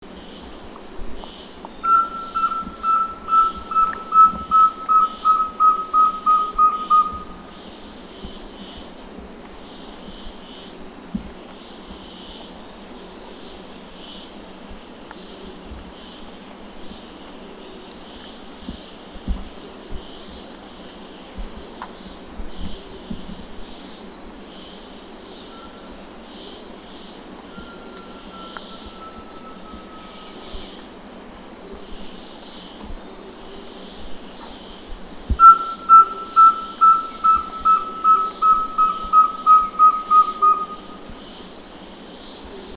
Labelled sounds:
Rusty-belted Tapaculo (Liosceles thoracicus)
- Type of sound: song
- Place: Cujubim, Rondônia, Brazil
- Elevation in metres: 110
- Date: 2014-11-28 06:00
- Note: FCF1251 - Fonoteca Casa da Floresta